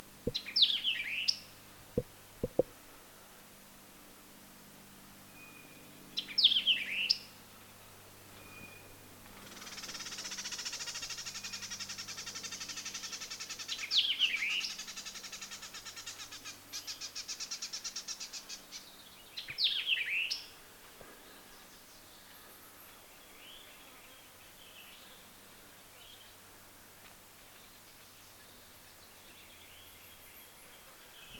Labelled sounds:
White-eyed Vireo (Vireo griseus)
- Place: Long Pine Key, Three in one hiking trail, Everglades National Park, United States
- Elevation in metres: 0
- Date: 2023-03-29 10:00